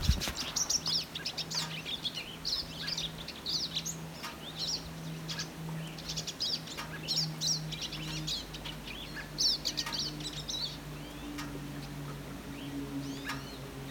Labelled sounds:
Pine Siskin (Spinus pinus)
- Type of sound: call, song
- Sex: male
- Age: adult
- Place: Big Elk Meadows Rd, Larimer County, Colorado, United States
- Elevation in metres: 2300
- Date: 2020-04-29 13:05